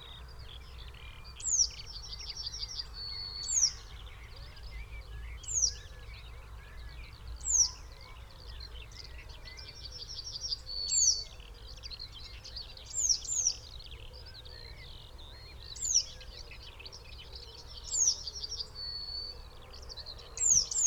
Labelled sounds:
Western Yellow Wagtail (Motacilla flava)